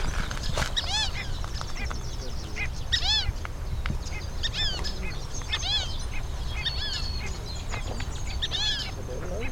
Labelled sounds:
Fulvous Whistling Duck (Dendrocygna bicolor)
- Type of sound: flight call
- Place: Tremembé, São Paulo, Brazil
- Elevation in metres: 550
- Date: 2017-01-05 07:30